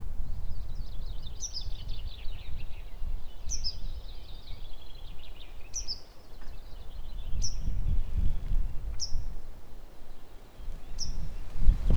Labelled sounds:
Grey Wagtail (Motacilla cinerea)
- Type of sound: call
- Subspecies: patriciae
- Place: Fojo, Corvo, Açores, Portugal
- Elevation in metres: 240
- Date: 2023-05-25 10:26